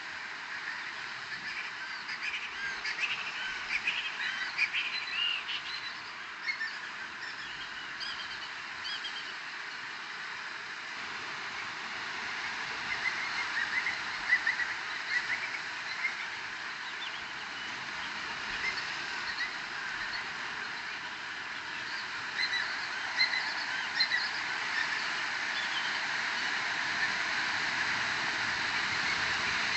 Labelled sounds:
Barolo Shearwater (Puffinus baroli)